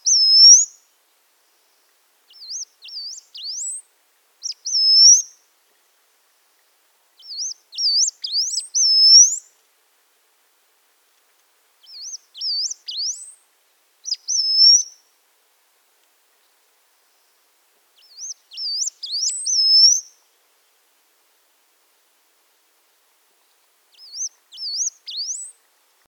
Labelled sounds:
Rufous-backed Inca Finch (Incaspiza personata)
- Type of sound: song